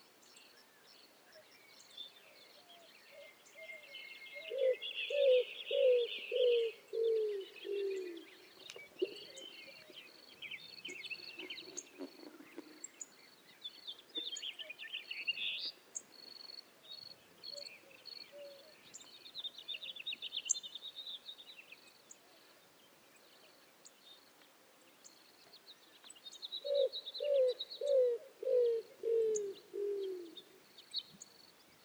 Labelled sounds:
Greater Roadrunner (Geococcyx californianus)
- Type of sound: song